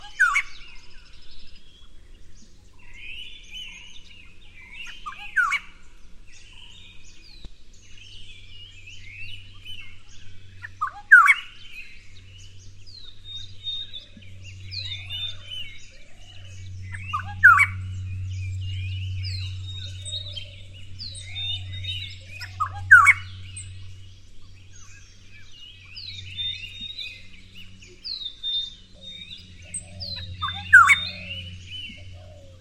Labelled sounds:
Black-hooded Oriole (Oriolus xanthornus)
- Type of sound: call
- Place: Bondla Wildlife Sanctuary, North Goa, Goa, India
- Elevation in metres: 320
- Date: 2009-04-20 07:10